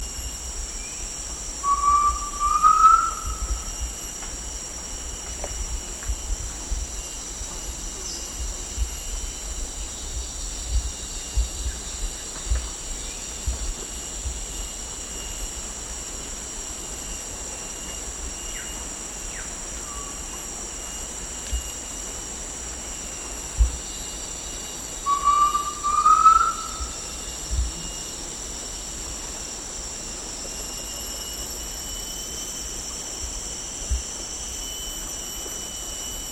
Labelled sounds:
Bornean Peacock-Pheasant (Polyplectron schleiermacheri)
- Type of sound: song
- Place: Sungai Wain Protection Forest, East Kalimantan, Borneo, Indonesia
- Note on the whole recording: Previously published on AVoCet as AV5521. Certainty: 100%. ID determined by: not specifically indicated; matches XC cuts. GPS: xeno-canto. Recorded December 18-19, 2001